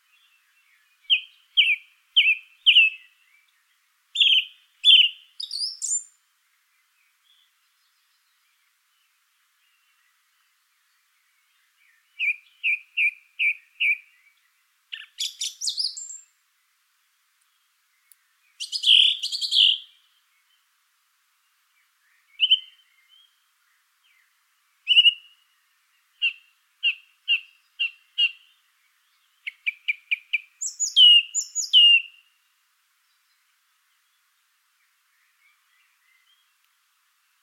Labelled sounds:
Song Thrush (Turdus philomelos)
- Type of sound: song